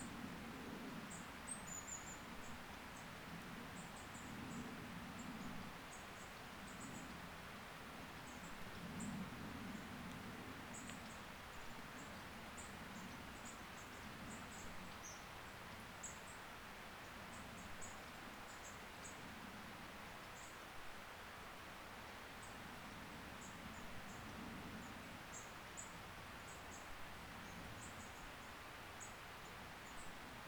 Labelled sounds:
Long-tailed Tit (Aegithalos caudatus)
- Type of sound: call